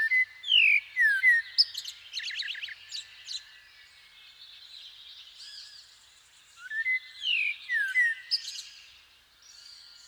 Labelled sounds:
Clay-colored Thrush (Turdus grayi)